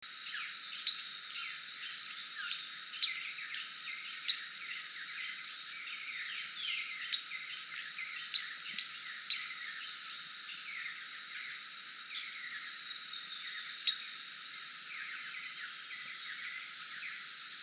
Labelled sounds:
Versicolored Emerald (Chrysuronia versicolor)
- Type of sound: call, song
- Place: Reserva, Paraná, Brazil
- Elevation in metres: 600
- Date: 2020-07-13 06:30
- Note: FCF 2862